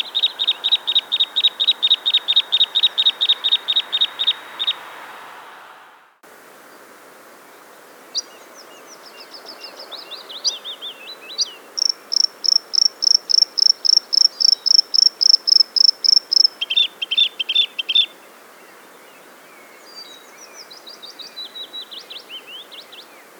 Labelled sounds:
Bluethroat (Luscinia svecica)
- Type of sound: song